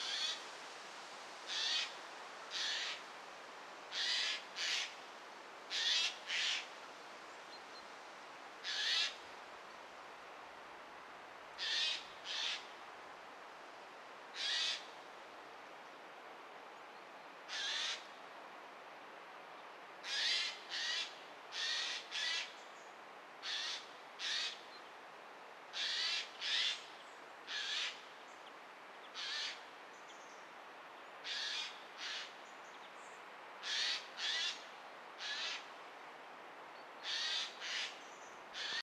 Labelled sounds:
Eurasian Jay (Garrulus glandarius)
- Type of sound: call